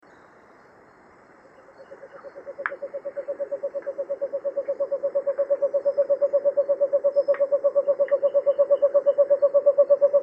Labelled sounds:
Tawny-bellied Screech Owl (Megascops watsonii)
- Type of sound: song
- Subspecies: watsonii
- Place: Junglaven Lodge, Amazonas, Venezuela
- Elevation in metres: 120
- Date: 2009-03-08